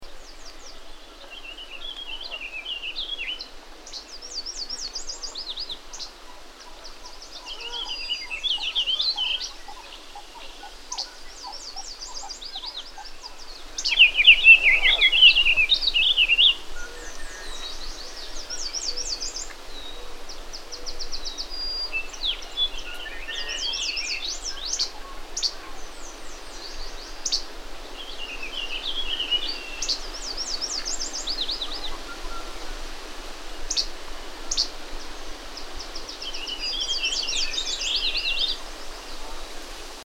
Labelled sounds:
Warbling Vireo (Vireo gilvus)
- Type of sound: song
- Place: 3 km south of Fishing Lake, SK, Canada
- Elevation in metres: 3
- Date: 2013-06-04 10:34